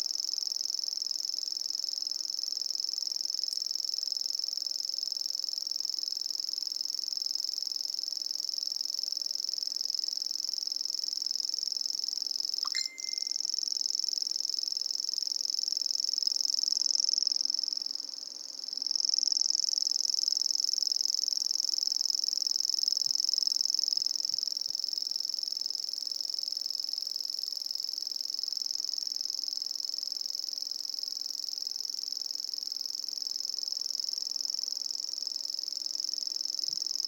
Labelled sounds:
Common Grasshopper Warbler (Locustella naevia)
- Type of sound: song